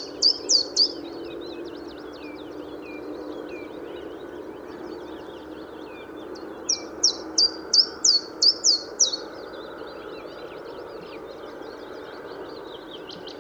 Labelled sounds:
Common Chiffchaff (Phylloscopus collybita)
- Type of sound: song